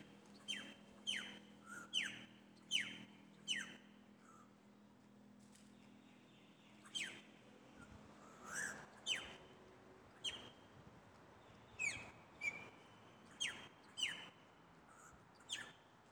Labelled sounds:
Australasian Figbird (Sphecotheres vieilloti)
- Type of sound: song